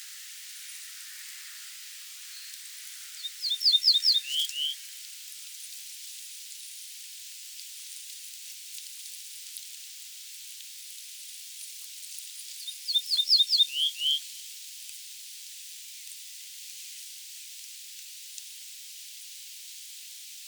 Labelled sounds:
Ortolan Bunting (Emberiza hortulana)
- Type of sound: song
- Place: Uppsala, Uppsala, Uppsala County, Sweden
- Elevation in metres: 20
- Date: 2022-05-22 20:50